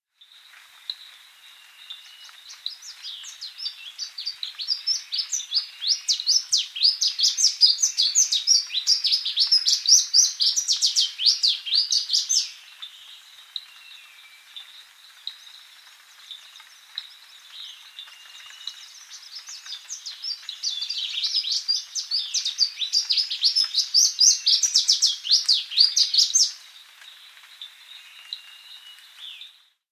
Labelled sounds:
Spectacled Whitestart (Myioborus melanocephalus)
- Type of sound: song
- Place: Abra Patricia road, San Martín, Peru
- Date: 2007-12-29 07:00
- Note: ID certainty 100%. (Archiv. tape 523 side A track 78 seq. A)